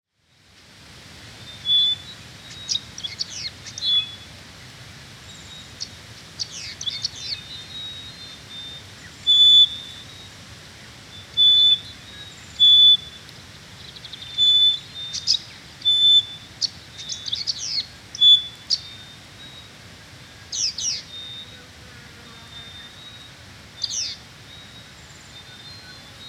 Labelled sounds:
Black Honeyeater (Sugomel niger)
- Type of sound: call, song
- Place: Nombinnie Nature Reserve, New South Wales, Australia
- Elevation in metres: 160
- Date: 2021-10-06 10:00